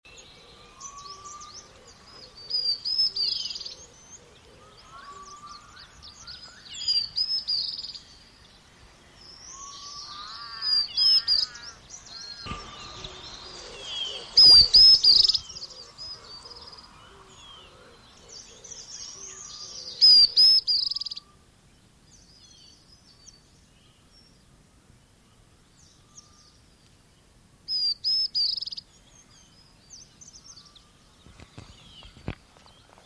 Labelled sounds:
White-browed Fulvetta (Fulvetta vinipectus)
- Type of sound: call, song
- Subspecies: chumbiensis
- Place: Gairibas, Singalila National Park, West Bengal, India., India
- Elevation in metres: 2600
- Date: 2003-04-19 10:30